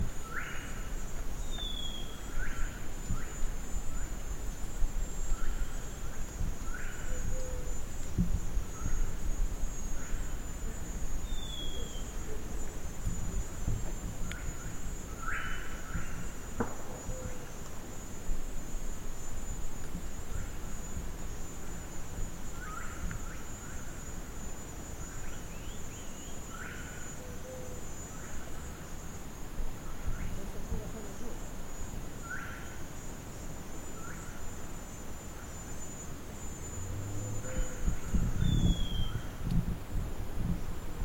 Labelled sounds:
Plumbeous-backed Thrush (Turdus reevei)
- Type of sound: call
- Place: Reserva Jorupe, near entrance, Macara, Loja, Ecuador
- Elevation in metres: 550
- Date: 2020-02-07 18:32